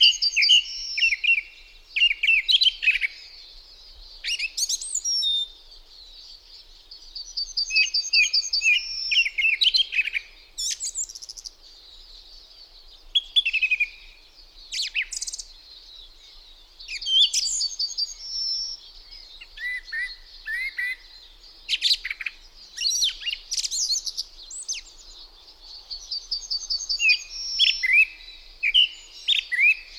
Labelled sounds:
Song Thrush (Turdus philomelos)
- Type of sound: song